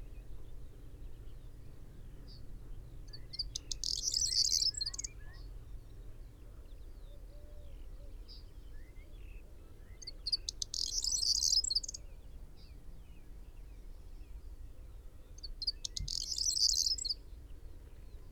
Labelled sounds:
Corn Bunting (Emberiza calandra)
- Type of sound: song